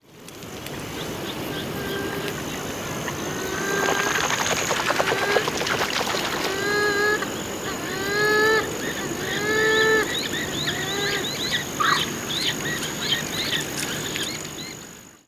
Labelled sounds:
Western Swamphen (Porphyrio porphyrio)
- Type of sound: call
- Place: Marjal dels Moros (Sagunt), Valencia, Comunidad Valenciana, Spain
- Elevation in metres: 0
- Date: 2020-06-23 05:41